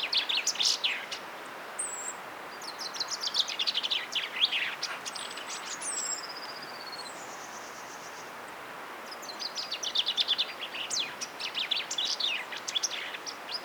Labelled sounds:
Common Chaffinch (Fringilla coelebs)
- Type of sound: plastic song